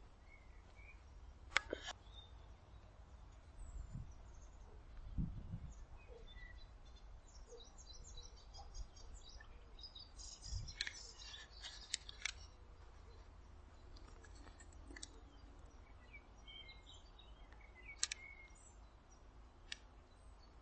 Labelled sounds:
Icterine Warbler (Hippolais icterina)
- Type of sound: song